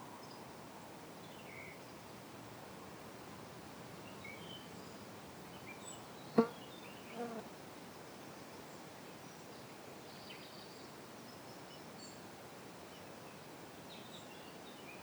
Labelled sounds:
Spotted Flycatcher (Muscicapa striata)
- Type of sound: call